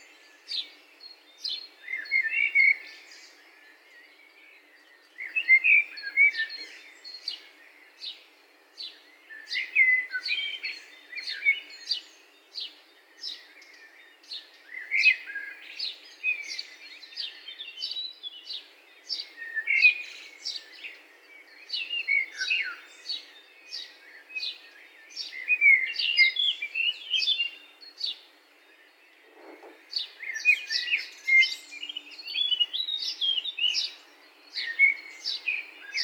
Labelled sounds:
House Sparrow (Passer domesticus)